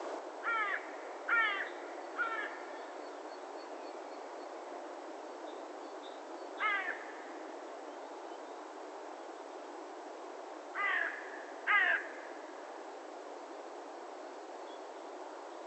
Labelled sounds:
Carrion Crow (Corvus corone)
- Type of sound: call
- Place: Siebentischwald, Augsburg, Bavarian Swabia, Bavaria(katta 1), Germany
- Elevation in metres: 500
- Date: 2016-02-13 13:00